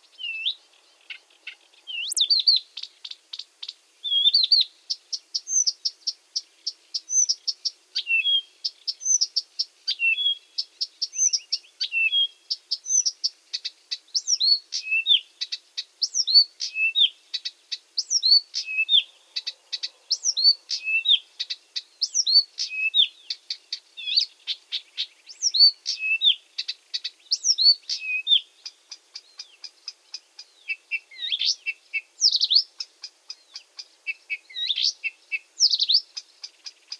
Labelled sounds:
Blyth's Reed Warbler (Acrocephalus dumetorum)
- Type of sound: song